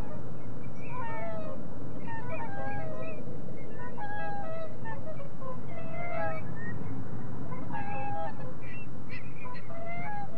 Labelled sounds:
Whooper Swan (Cygnus cygnus)
- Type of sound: call